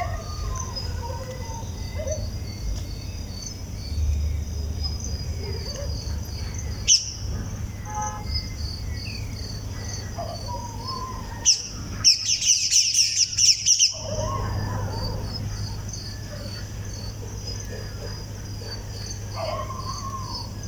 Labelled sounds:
Chestnut-bellied Starling (Lamprotornis pulcher)